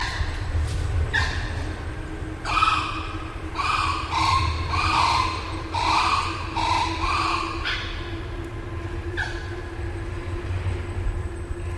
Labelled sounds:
Blue-winged Kookaburra (Dacelo leachii)
- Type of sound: call
- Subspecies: intermedia
- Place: Amamapare, Freeport, Papua, Indonesia
- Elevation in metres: 10
- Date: 1997-02-14 07:30